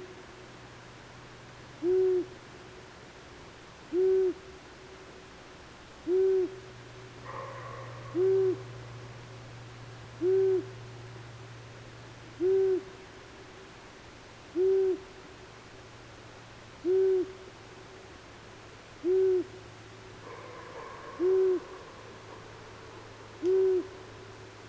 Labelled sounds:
Long-eared Owl (Asio otus)
- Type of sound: song